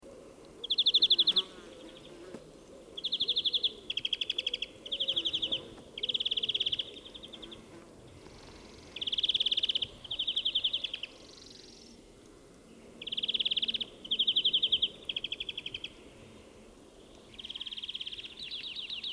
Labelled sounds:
European Greenfinch (Chloris chloris)
- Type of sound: song
- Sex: male
- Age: adult
- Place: Stange, Innlandet, Norway
- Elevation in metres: 150
- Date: 2021-03-25 14:05